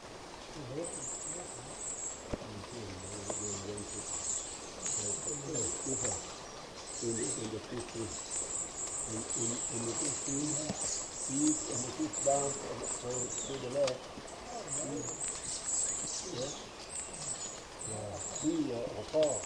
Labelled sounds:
Red-breasted Pygmy Parrot (Micropsitta bruijnii)
- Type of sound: call
- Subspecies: bruijnii
- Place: Arfak Mountain Trek, near Mokwan Village, West Papua >1800m (approx), Indonesia
- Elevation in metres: 2400
- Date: 2015-06-20 09:00